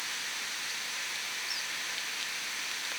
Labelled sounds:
Tree Pipit (Anthus trivialis)
- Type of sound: nocturnal flight call
- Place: Skanörs södra stadspark, Vellinge Municipality, Skåne län, Sweden
- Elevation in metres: 0
- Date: 2021-09-10 02:18